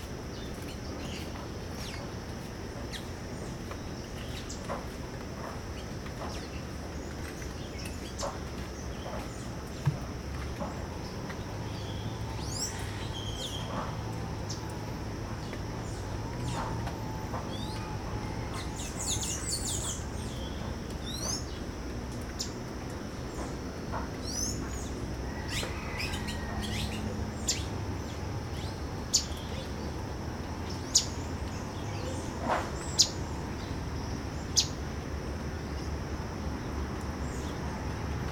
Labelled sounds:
Blue-grey Tanager (Thraupis episcopus)
- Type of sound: song